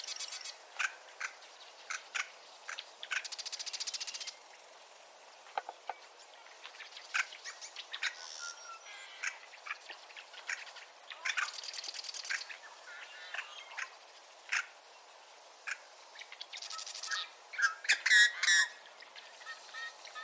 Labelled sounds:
Yellow-headed Blackbird (Xanthocephalus xanthocephalus)
- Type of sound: call
- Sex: female
- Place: Yolo Bypass Wildlife Area, Yolo County, CA, United States
- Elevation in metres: 0
- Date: 2020-04-18 08:00